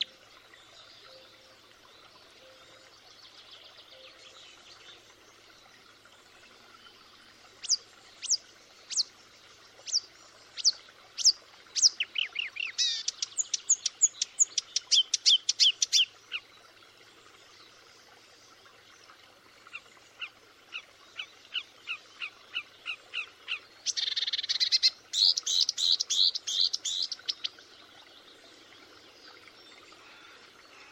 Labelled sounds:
Marsh Warbler (Acrocephalus palustris)
- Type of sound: Song